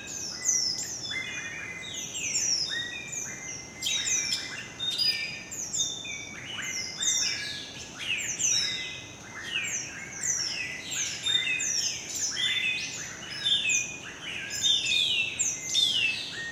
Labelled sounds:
Melodious Blackbird (Dives dives)
- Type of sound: call